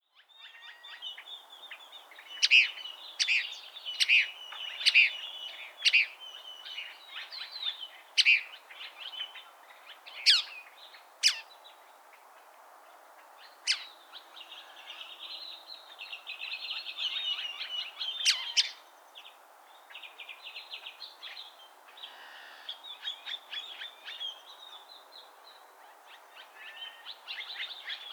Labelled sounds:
Cassin's Kingbird (Tyrannus vociferans)
- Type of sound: call
- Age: adult
- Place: Laguna Lake, San Luis Obispo County, California, United States
- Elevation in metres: 40
- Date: 2020-02-21 15:25
- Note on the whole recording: Pair of birds at top of pine tree, fly catching and calling. (Rode iXY stereo/cardiod mic, Rode Rec app, iphone 5s)